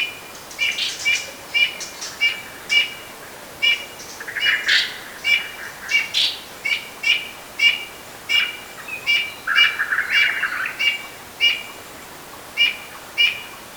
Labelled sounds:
Tanzanian Illadopsis (Illadopsis distans)
- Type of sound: call